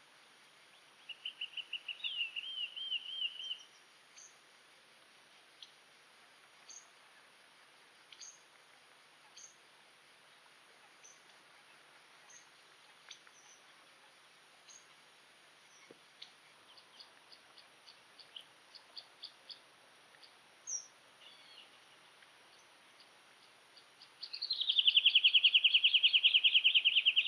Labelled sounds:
Western Rock Nuthatch (Sitta neumayer)